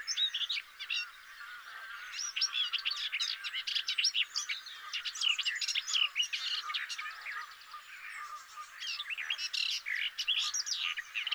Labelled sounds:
Garden Warbler (Sylvia borin)
- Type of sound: song